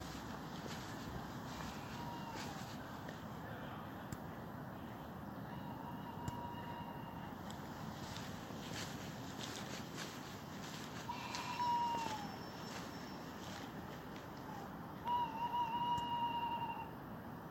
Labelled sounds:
Tawny Owl (Strix aluco)
- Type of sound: call
- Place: Vasaparken, Stockholm (near Stockholm), Stockholm Municipality, Stockholms län, Sweden
- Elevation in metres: 30
- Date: 2020-10-08 22:30